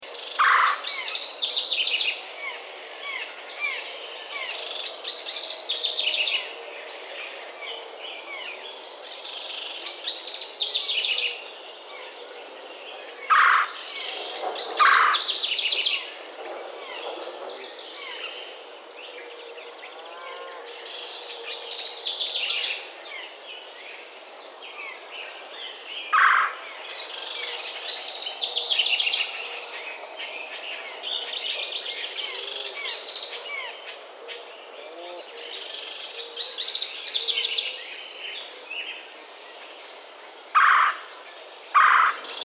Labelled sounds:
Red-bellied Woodpecker (Melanerpes carolinus)
- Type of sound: call
- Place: Tamarack Ranch SWA, Logan Co., Colorado, United States
- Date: 2007-05-25 08:00